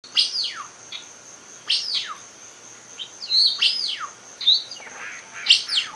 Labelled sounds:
Bare-faced Curassow (Crax fasciolata)
- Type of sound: song
- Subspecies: fasciolata
- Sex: male
- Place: Pouso Alegre, Poconé, Mato Grosso, Brazil
- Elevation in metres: 120
- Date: 2017-10-15 18:07